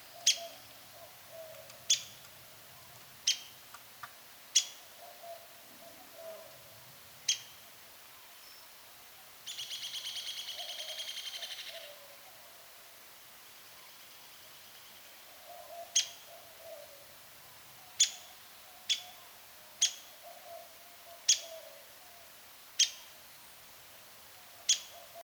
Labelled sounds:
Ladder-backed Woodpecker (Dryobates scalaris)
- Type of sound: call